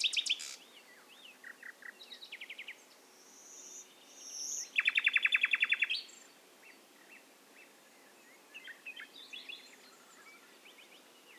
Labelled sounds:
Common Nightingale (Luscinia megarhynchos)
- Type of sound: song